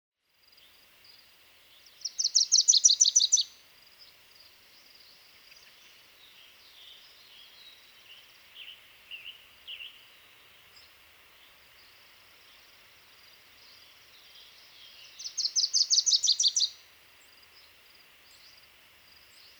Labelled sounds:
Wilson's Warbler (Cardellina pusilla)
- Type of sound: song
- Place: Libby Dam area, Libby, Montana, United States
- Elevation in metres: 1000
- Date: 2011-06-03 12:18